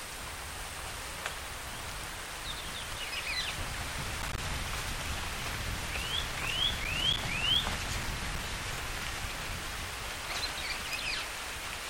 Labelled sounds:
Moluccan Cuckooshrike (Coracina atriceps)
- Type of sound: call